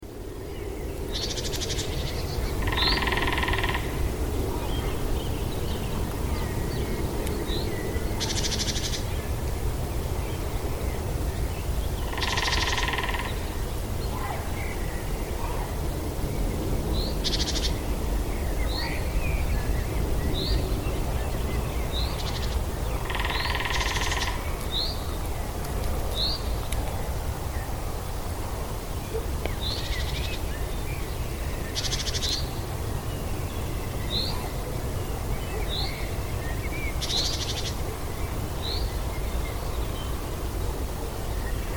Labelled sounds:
Lesser Spotted Woodpecker (Dryobates minor)
- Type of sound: drumming
- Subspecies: hortorum
- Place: Marais de l'Etournel, Pougny, Ain, France
- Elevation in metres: 340
- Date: 2012-04-13 20:00